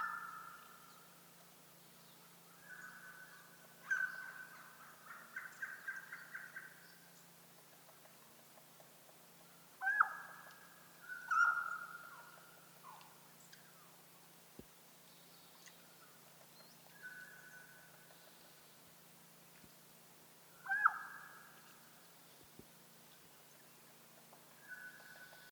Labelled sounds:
Mountain Quail (Oreortyx pictus)